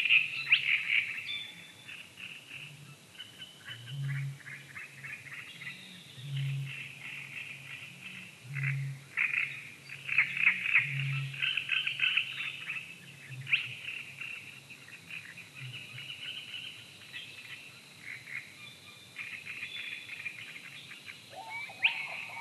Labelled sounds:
Great Reed Warbler (Acrocephalus arundinaceus)
- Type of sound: song